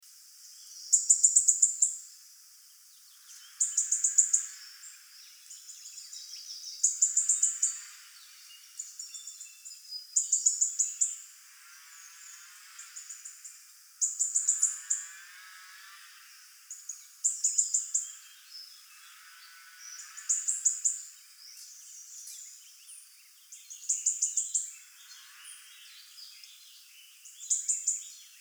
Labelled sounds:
Red-headed Tanager (Piranga erythrocephala)
- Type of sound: call
- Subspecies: erythrocephala
- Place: Oaxaca:Carretera 175/Puerto Angel-Oaxaca--Km158, Mexico
- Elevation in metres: 2300
- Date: 2015-03-28 09:49